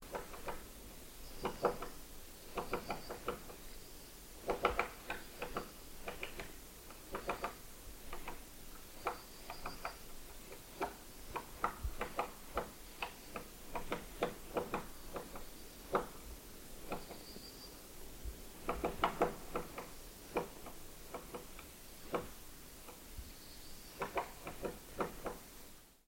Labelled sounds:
Great Spotted Woodpecker (Dendrocopos major)
- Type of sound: feeding
- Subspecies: major
- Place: Meeksi Parish, Tartu maakond, Estonia
- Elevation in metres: 50
- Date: 2017-03-29 09:00